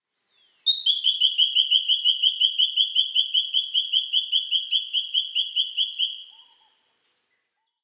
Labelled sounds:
White-throated Treecreeper (Cormobates leucophaea)
- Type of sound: song
- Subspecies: leucophaea
- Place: Genowlan Rd, Glen Alice, New South Wales, Australia
- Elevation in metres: 320
- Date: 2014-11-04 08:30